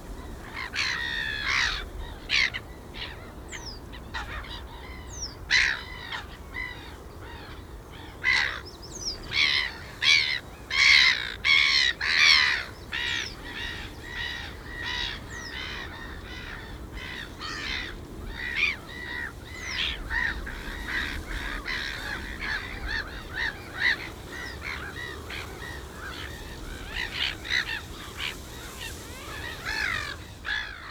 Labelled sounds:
Black-headed Gull (Chroicocephalus ridibundus)